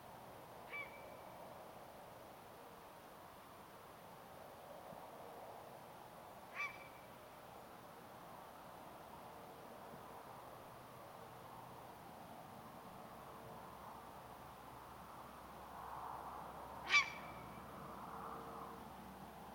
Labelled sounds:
Grey Heron (Ardea cinerea)
- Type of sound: nocturnal flight call
- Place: Écretteville-lès-Baons, Seine-Maritime, Normandie, France
- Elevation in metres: 130
- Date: 2020-11-06 02:00